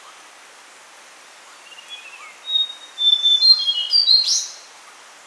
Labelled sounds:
Lesser Shortwing (Brachypteryx leucophris)
- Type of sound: song
- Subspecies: langbianensis
- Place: Đạ M'Rong, Đam Rông, Lâm Đồng, Vietnam
- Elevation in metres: 1600
- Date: 2018-03-29 11:30
- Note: One close to streambed, in broadleaf forest near road DT 722, at 1650m